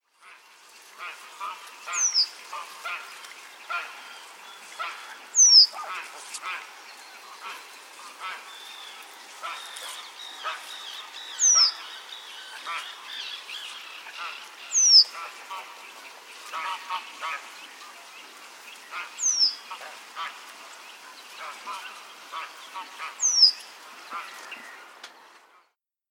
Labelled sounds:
Common Reed Bunting (Emberiza schoeniclus)
- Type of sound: call
- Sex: female, male
- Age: adult
- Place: Hjälstaviken, Sweden
- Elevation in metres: 15
- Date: 2021-05-02 09:00
- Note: Calls from adult male in breeding habitat